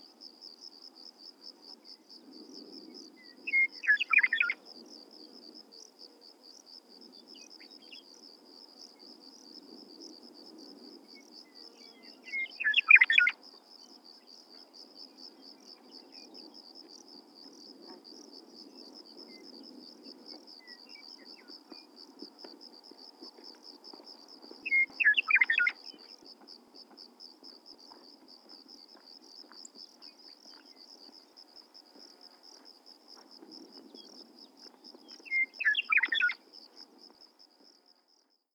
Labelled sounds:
Western Meadowlark (Sturnella neglecta)
- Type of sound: song